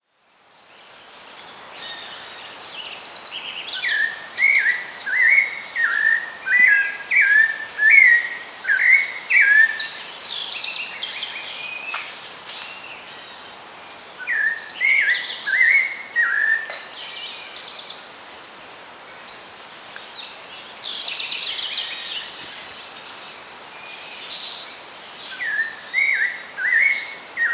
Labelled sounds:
Spectacled Thrush (Turdus nudigenis)
- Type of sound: song
- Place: La Poudrière, Cayenne, French Guiana
- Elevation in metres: 0
- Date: 2020-02-25 10:30